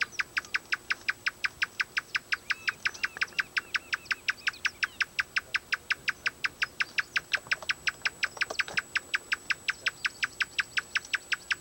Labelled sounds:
Marsh Tapaculo (Scytalopus iraiensis)
- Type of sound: song